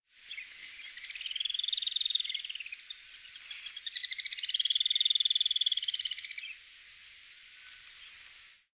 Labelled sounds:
Buff-breasted Earthcreeper (Upucerthia validirostris)
- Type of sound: song
- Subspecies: jelskii
- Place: Junin Lake, Junín, Peru
- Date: 2008-08-01 10:00
- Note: ID certainty 100%. (Archiv. tape 535 side A track 90 seq. A)